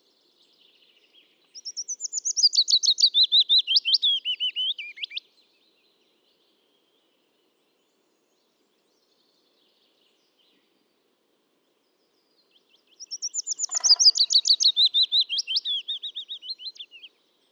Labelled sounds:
Willow Warbler (Phylloscopus trochilus)
- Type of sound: song